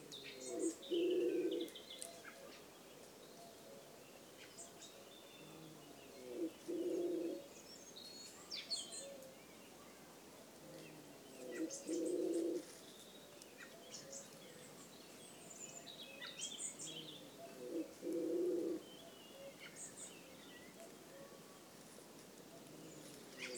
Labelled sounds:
Common Wood Pigeon (Columba palumbus)
- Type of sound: song